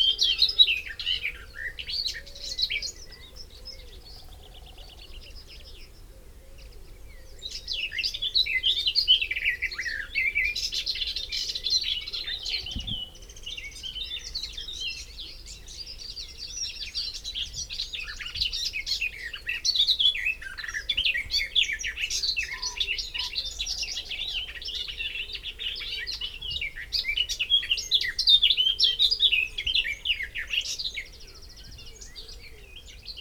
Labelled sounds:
Garden Warbler (Sylvia borin)
- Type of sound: song